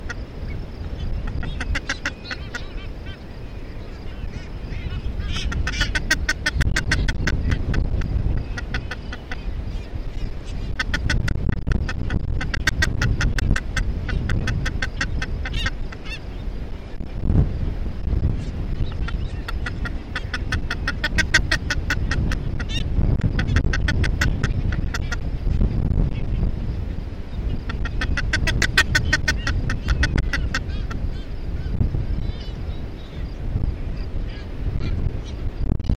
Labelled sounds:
Masked Booby (Sula dactylatra)
- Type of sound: begging call, call
- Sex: female, male
- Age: juvenile
- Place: Tromelin Island, France
- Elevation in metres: 10
- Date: 2013-04-24 10:00
- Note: Calls of adults with persistent begging calls of a juvenile